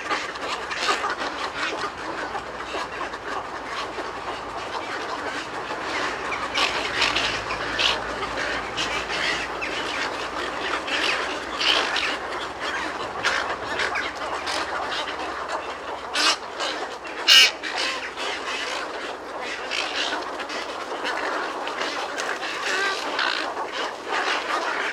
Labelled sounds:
Western Cattle Egret (Bubulcus ibis)